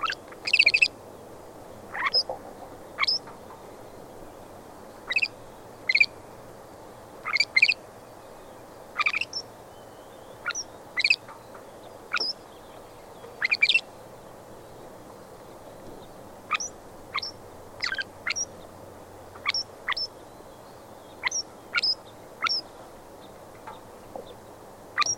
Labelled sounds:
Great Grey Shrike (Lanius excubitor)
- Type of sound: song